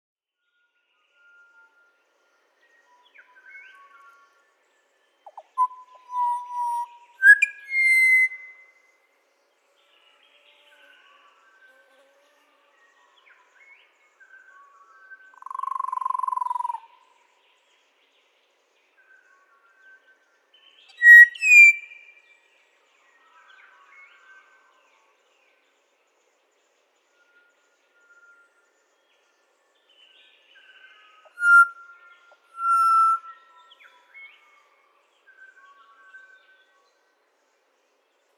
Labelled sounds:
Pied Butcherbird (Cracticus nigrogularis)
- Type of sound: song
- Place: Bimbi, New South Wales, Australia
- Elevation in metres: 480
- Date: 2021-10-08 08:00